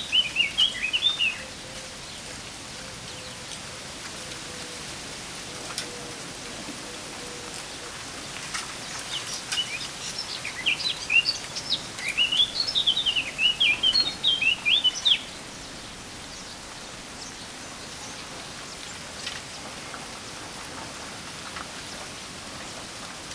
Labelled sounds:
Eurasian Blackcap (Sylvia atricapilla)
- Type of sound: song